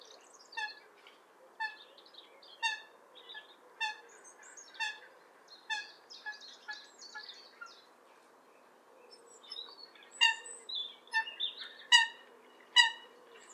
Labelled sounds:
Eurasian Coot (Fulica atra)
- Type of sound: call
- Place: Hensies, Hainaut, Wallonie, Belgium
- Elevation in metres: 20
- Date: 2021-03-07 09:16